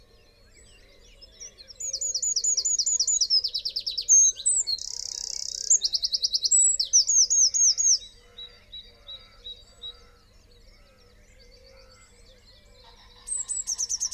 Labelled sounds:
Eurasian Wren (Troglodytes troglodytes)
- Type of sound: song
- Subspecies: troglodytes
- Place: Ryedale District (near Helperthorpe), North Yorkshire, England, United Kingdom
- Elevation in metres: 80
- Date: 2019-03-30 05:15
- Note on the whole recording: Wren song ... not filtered ... lavalier mics clipped to twigs ... background noise